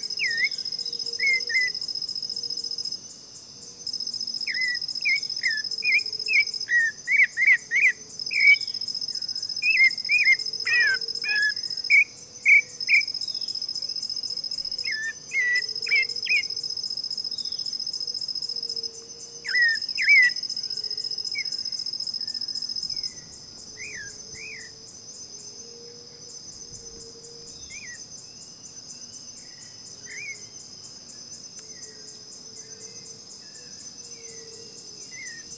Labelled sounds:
Pale-breasted Thrush (Turdus leucomelas)
- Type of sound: dawn song